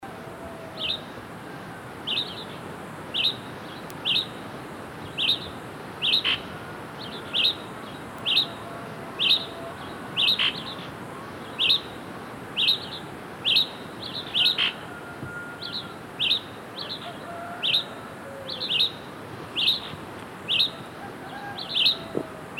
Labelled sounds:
Sierran Elaenia (Elaenia pallatangae)
- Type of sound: dawn song
- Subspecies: pallatangae
- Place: Carchi: Loma Laurel, Ecuador
- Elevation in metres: 2350
- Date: 1997-08-11 05:45